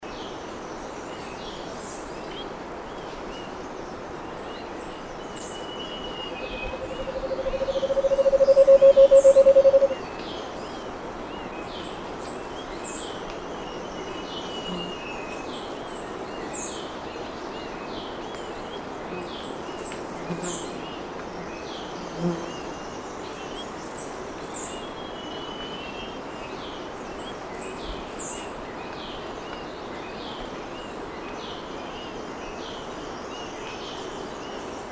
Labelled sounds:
Scaled Antpitta (Grallaria guatimalensis)
- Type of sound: song
- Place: Tandayapa Bird Lodge, Tandayapa Valley, Pichincha, Ecuador
- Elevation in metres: 1700
- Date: 2002-03-18